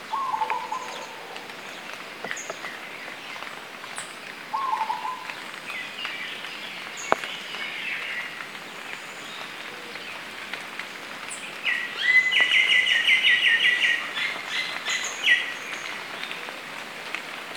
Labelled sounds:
Common Myna (Acridotheres tristis)